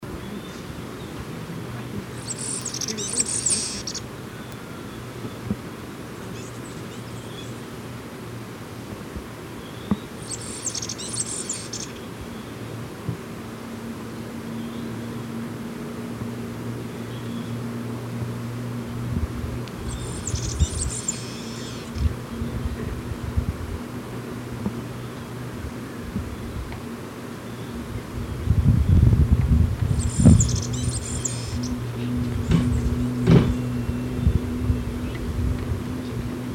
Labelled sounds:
Slaty Finch (Haplospiza rustica)
- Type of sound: song
- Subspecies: rustica
- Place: Loja: Cajanuma, Ecuador
- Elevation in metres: 2600
- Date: 1991-04-04